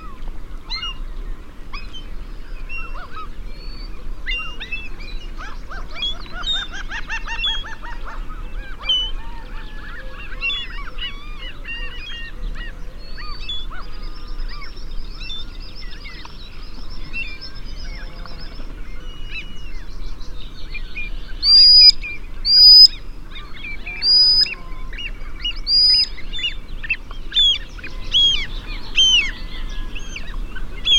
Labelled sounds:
Common Sandpiper (Actitis hypoleucos)